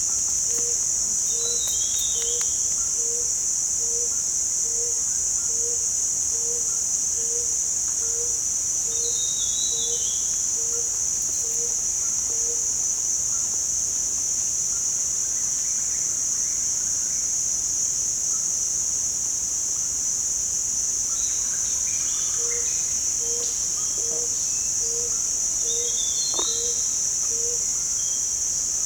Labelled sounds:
Hairy-breasted Barbet (Tricholaema hirsuta)
- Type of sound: call
- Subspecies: ansorgii
- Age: adult
- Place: Near Kakamega Forest Station, Kakamega Forest, Kakamega County, Kenya
- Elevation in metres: 1600
- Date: 2024-02-17 11:07
- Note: Bird calling from tree in rain forest, about 30 feet above the ground. Recording amplified using Audacity